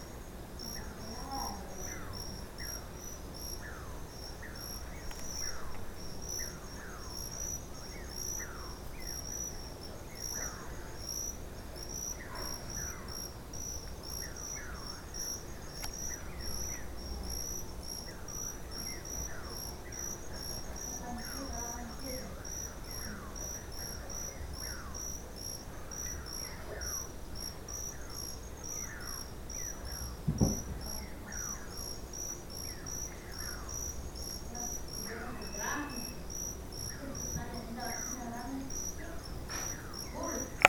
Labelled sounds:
Pauraque (Nyctidromus albicollis)
- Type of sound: song